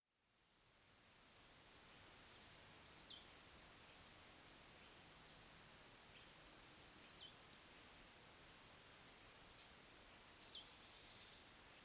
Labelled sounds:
Common Chiffchaff (Phylloscopus collybita)
- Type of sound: call, sweeoo call
- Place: Naturpark Stromberg-Heuchelberg, Baden-Württemberg, Germany
- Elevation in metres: 280
- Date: 2017-09-02 17:26